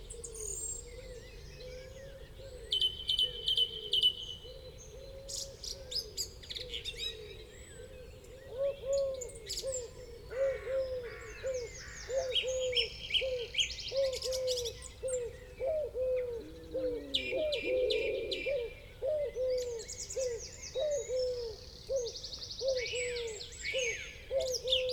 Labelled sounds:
Common Wood Pigeon (Columba palumbus)